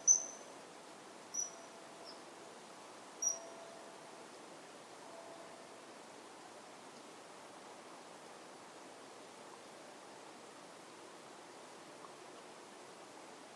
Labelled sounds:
Common Kingfisher (Alcedo atthis)
- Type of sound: flight call